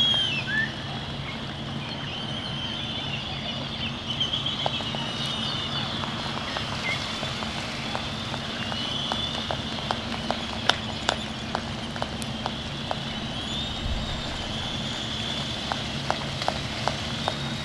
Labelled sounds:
Laysan Albatross (Phoebastria immutabilis)